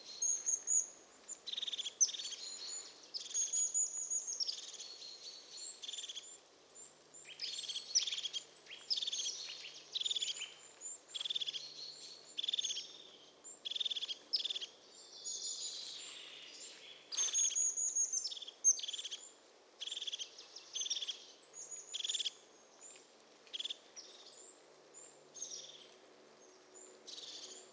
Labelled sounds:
European Crested Tit (Lophophanes cristatus)
- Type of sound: song
- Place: Rambouillet, Yvelines, Île-de-France, France
- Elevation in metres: 170
- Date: 2020-03-07 07:00